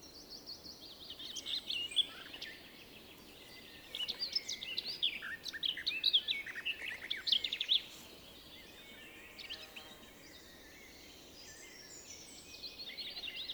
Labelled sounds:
Garden Warbler (Sylvia borin)
- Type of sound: song